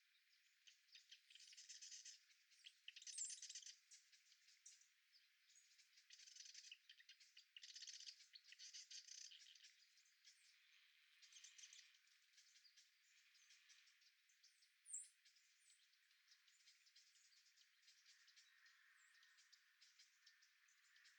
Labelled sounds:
Marsh Wren (Cistothorus palustris)
- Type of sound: song
- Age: adult
- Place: Mesa, Maricopa County, Arizona, United States
- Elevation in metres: 400
- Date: 2019-12-09 10:28